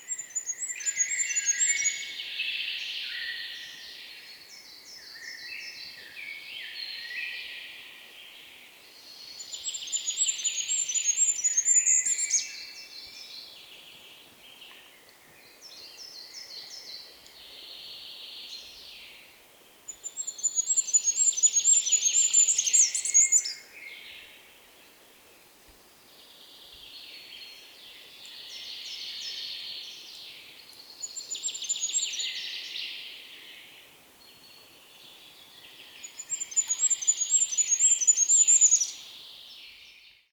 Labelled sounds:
Goldcrest (Regulus regulus)
- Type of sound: song